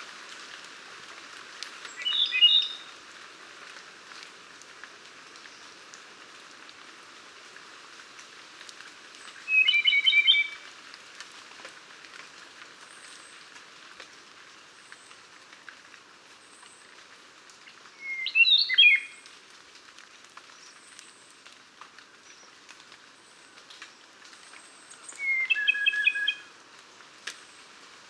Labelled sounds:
Ryukyu Robin (Larvivora komadori)
- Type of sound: song